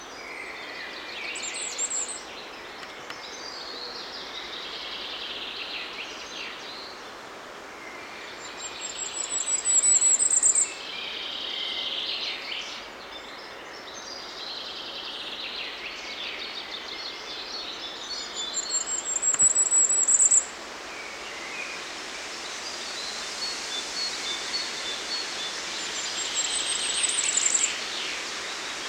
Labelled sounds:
Common Firecrest (Regulus ignicapilla)
- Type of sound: song
- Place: Uppsala, Uppsala, Uppsala län, Sweden
- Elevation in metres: 0
- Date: 2019-06-10 14:30
- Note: This recording is made in a forest , Lilla Djurgården a recreation and running area next door to a smaller community. The forest consists of the most conferous and some birches. The Common firecrest sings in duet with a chaffinch